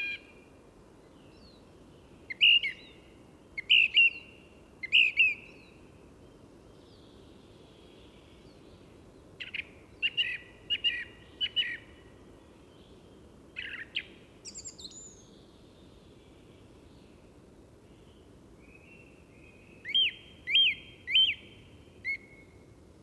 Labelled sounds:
Song Thrush (Turdus philomelos)
- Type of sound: song